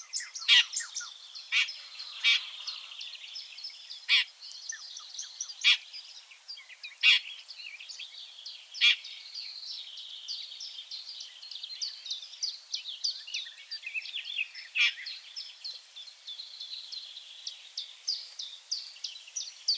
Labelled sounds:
Marsh Warbler (Acrocephalus palustris)